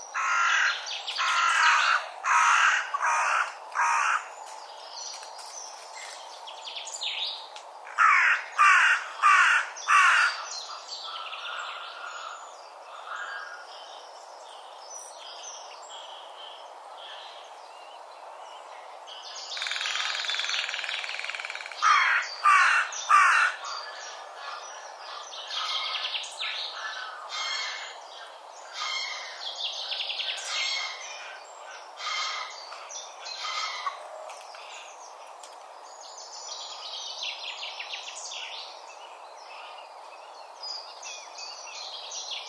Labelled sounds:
Carrion Crow (Corvus corone)